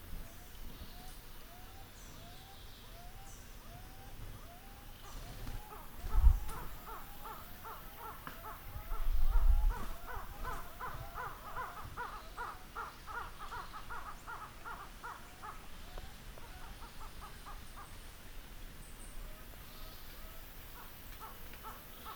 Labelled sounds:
Slaty-tailed Trogon (Trogon massena)
- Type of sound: song